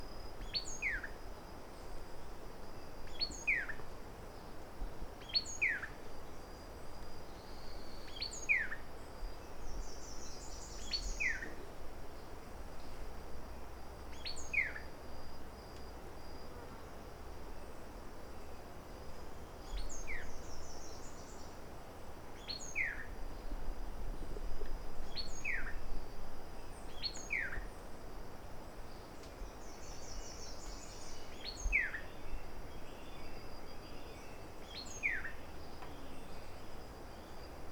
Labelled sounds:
Grey-breasted Wood Wren (Henicorhina leucophrys)
- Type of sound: song
- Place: Yellow House trail, Mindo, Pichincha, Ecuador
- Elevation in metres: 1300
- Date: 2011-04-26 08:43
- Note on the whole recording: song fragment, given repeatedly from heavy successional undergrowth